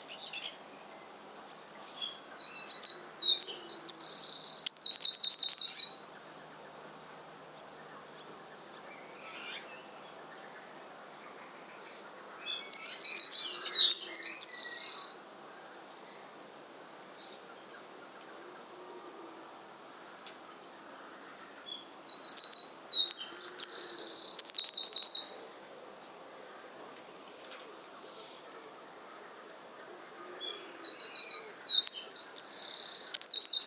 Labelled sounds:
Eurasian Wren (Troglodytes troglodytes)
- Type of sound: song